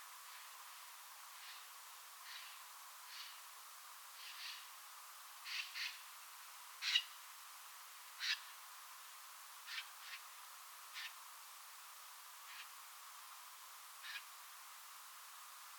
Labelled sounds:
Common Snipe (Gallinago gallinago)
- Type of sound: nocturnal flight call
- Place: Ireland, Cork, County Cork
- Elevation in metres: 160
- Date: 2020-10-08 22:30